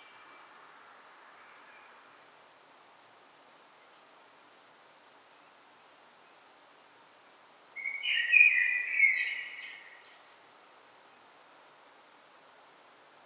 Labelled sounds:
Common Blackbird (Turdus merula)
- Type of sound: song